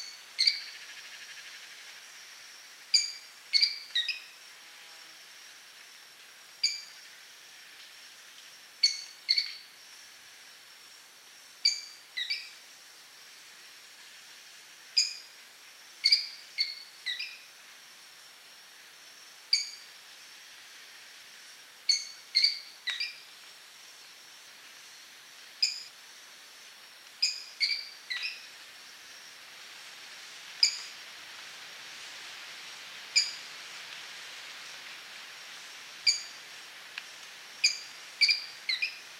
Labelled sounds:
White-bellied Tody-Tyrant (Hemitriccus griseipectus)